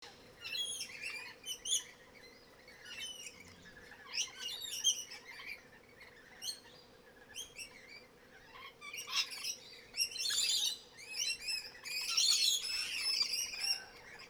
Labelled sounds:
Rainbow Lorikeet (Trichoglossus moluccanus)
- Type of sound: call, song
- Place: Australia-
- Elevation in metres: 360
- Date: 2011-11-04 15:30